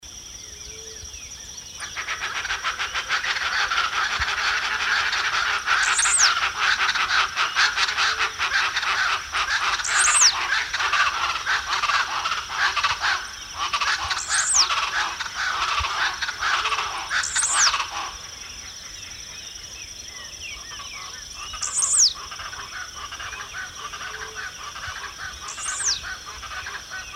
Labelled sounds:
Speckled Chachalaca (Ortalis guttata)
- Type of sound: song
- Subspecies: guttata
- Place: Zamora-Chinchipe: SE Zumba: turnoff to Chito on La Chonta - El Chorro road, Ecuador
- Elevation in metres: 1100
- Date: 2004-02-12 07:42
- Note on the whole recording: 3 groups counter-singing. Dry forest